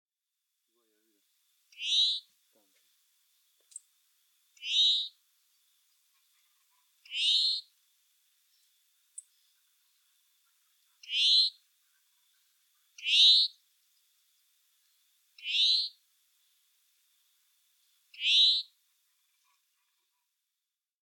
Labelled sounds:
Spotted Towhee (Pipilo maculatus)
- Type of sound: song
- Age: adult
- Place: San Augustin Etla, camino al bosque, Mexico
- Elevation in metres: 1900
- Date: 2013-08-10 15:20